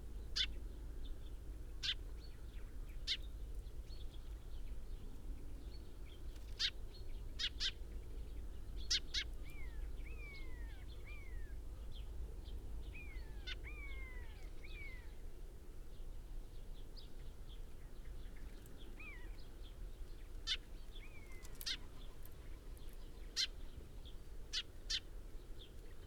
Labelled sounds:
Eurasian Tree Sparrow (Passer montanus)
- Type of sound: call